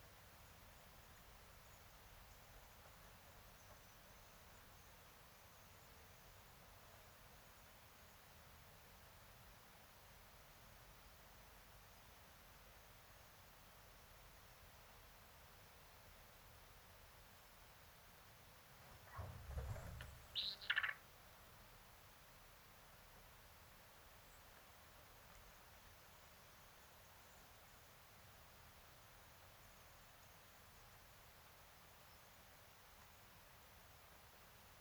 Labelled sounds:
White-rumped Swift (Apus caffer)
- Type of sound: begging call, call
- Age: adult, juvenile
- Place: Córdoba (near Santa María de Trassierra), Córdoba, Andalucía, Spain
- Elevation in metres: 360
- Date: 2021-10-06
- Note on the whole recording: Uno de los progenitores entra a cebar a los pollos y estando dentro llega al nido el otro miembro de la pareja. Uno de los adultos produce una llamada de saludo. Posteriormente ambos se marchan de nuevo. El hábitat consiste en el drenaje de agua de una carretera que circula por una zona escarpada cubierta de bosque mediterráneo con matorral. Una golondrina dáurica construyó su nido allí el cual fue usurpado por los vencejos